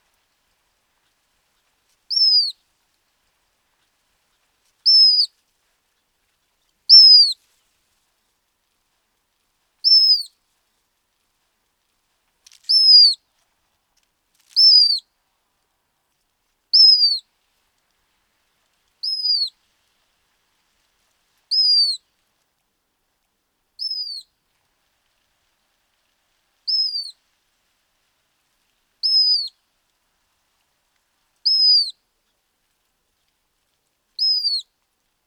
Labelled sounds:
Mouse-colored Thistletail (Asthenes griseomurina)
- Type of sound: call